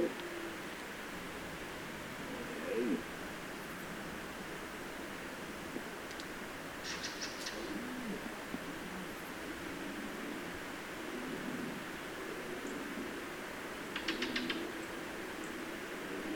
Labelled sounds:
Ring Ouzel (Turdus torquatus)
- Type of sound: call